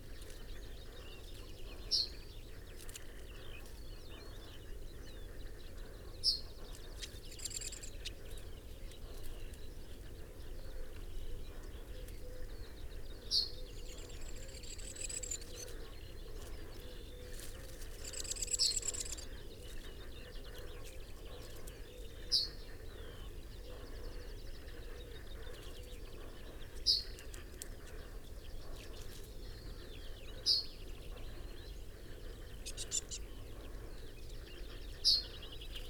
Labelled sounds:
Great Tit (Parus major)